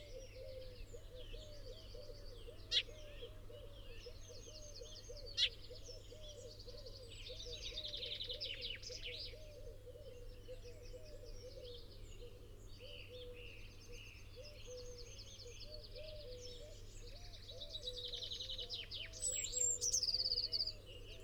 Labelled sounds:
Eurasian Tree Sparrow (Passer montanus)
- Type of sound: call